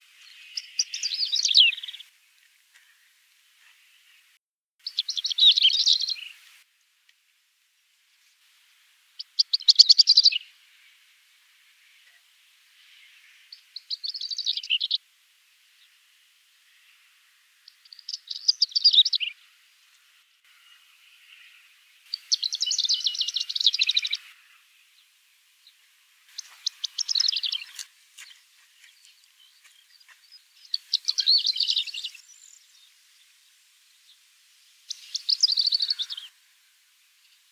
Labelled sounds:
Greater Short-toed Lark (Calandrella brachydactyla)
- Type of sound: song
- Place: Grosseto, Provincia di Grosseto, Toscana, Italy
- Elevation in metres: 10
- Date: 2010-06-14 17:00